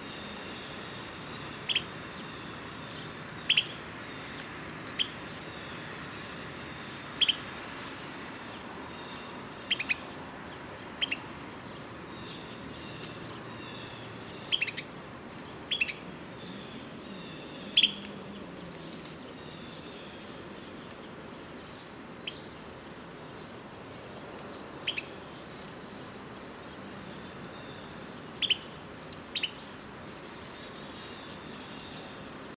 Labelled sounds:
Carolina Wren (Thryothorus ludovicianus)